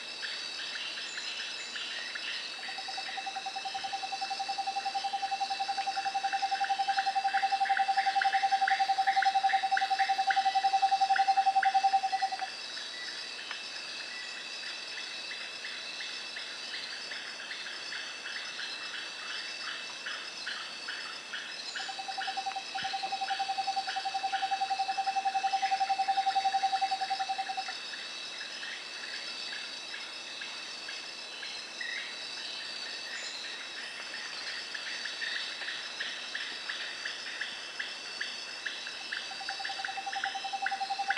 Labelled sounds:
Black-capped Screech Owl (Megascops atricapilla)
- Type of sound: song